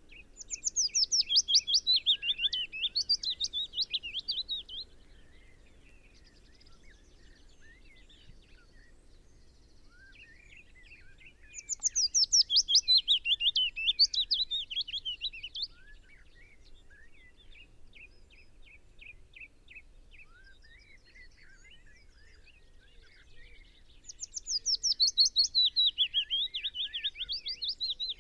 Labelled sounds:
Willow Warbler (Phylloscopus trochilus)
- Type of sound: song